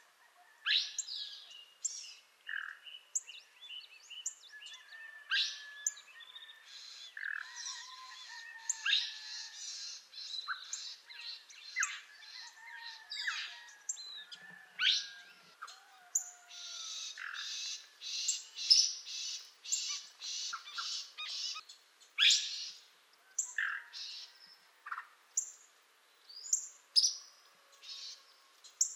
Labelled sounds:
Blue Mockingbird (Melanotis caerulescens)
- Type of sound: song